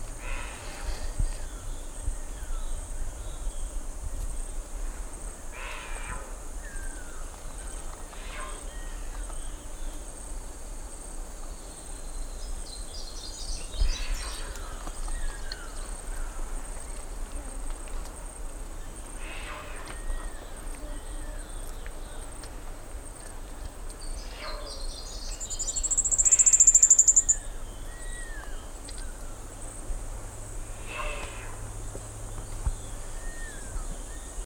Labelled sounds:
Appert's Tetraka (Xanthomixis apperti)
- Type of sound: song